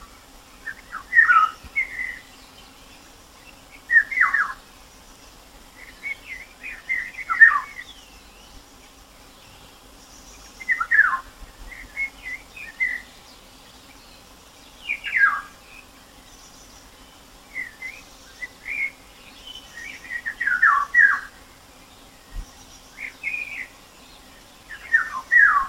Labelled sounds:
Eurasian Golden Oriole (Oriolus oriolus)
- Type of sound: song